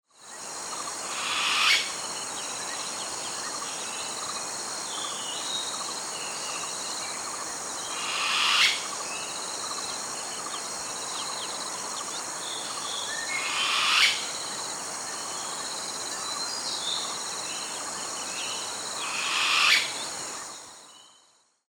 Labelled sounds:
Mountain Bamboo Partridge (Bambusicola fytchii)
- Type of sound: call
- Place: Nabang, Old Banyan Tree, Yunnan Sheng, China
- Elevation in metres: 900
- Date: 2008-05-29 08:50